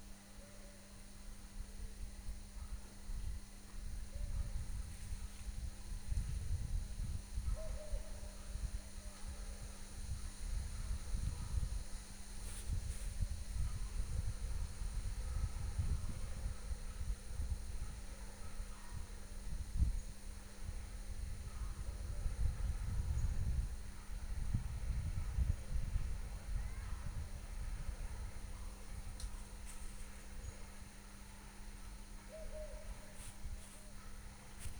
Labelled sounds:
Himalayan Owl (Strix nivicolum)
- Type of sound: call